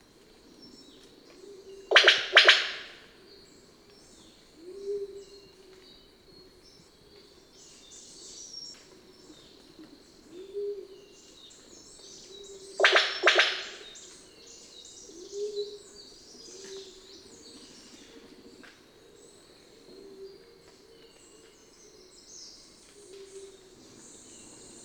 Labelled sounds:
Black Sicklebill (Epimachus fastosus)